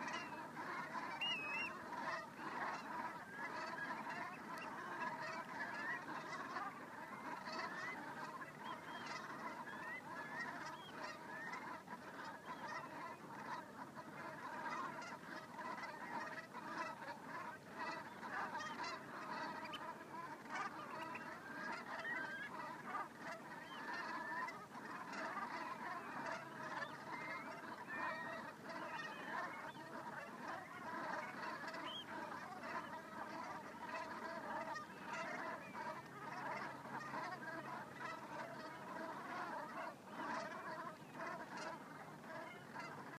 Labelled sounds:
Brant Goose (Branta bernicla)
- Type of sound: call